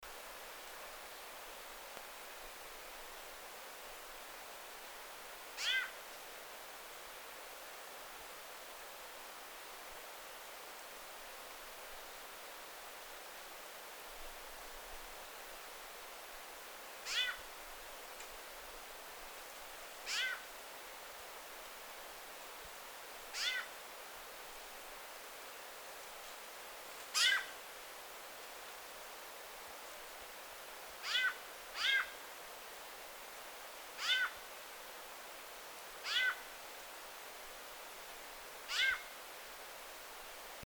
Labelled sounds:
White-necked Thrush (Turdus albicollis)
- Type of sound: song
- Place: Brazil Agrião, Parque Nacional da Serra do Itajaí, Presidente Nereu, Santa Catarina, Brazil
- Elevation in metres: 500
- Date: 2009-08-12